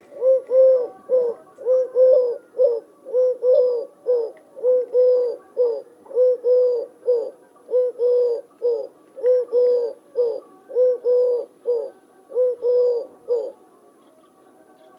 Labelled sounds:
Eurasian Collared Dove (Streptopelia decaocto)
- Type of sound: song
- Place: Desert Botanical Garden, Turpan, Xinjiang, China
- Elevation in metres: -90
- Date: 2004-09-19 08:00
- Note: Desert botanical garden, mainly tamarix shrub. 10dB NR, 12dB HP 200Hz